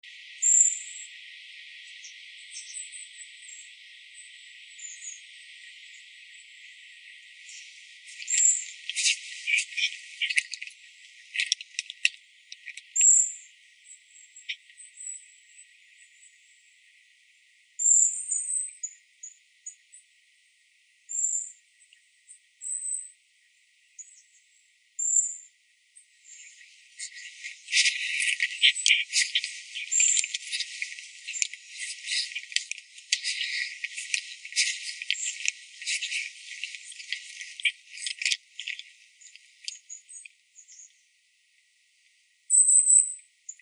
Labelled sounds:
Eurasian Treecreeper (Certhia familiaris)
- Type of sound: call
- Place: East of AWO-Wohnheim, Haunstetten Ost - & here Augsburger Stadtwald, Germany
- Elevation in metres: 500
- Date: 2018-01-11 09:30